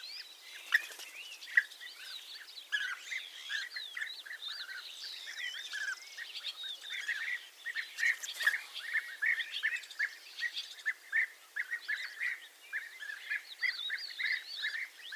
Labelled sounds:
European Bee-eater (Merops apiaster)